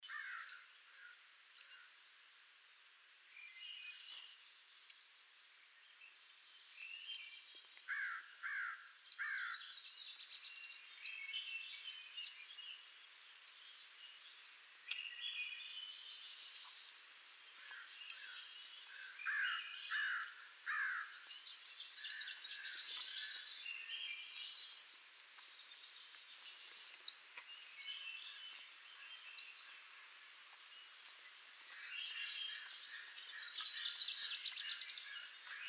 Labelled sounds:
MacGillivray's Warbler (Geothlypis tolmiei)
- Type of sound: call
- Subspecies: tolmiei
- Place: Meziadin Lake Provincial Park, British Columbia, Canada
- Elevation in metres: 260
- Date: 2014-06-25 04:51
- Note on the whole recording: Individual No 4 recorded here